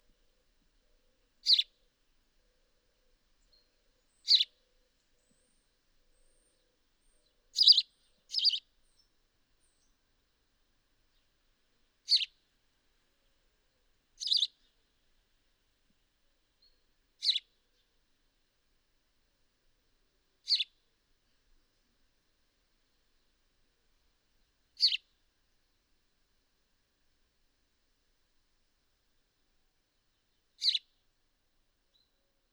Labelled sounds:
House Sparrow (Passer domesticus)
- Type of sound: song
- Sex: male
- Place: Pleugriffet, Morbihan, Bretagne, France
- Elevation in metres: 110
- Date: 2017-07-28 12:38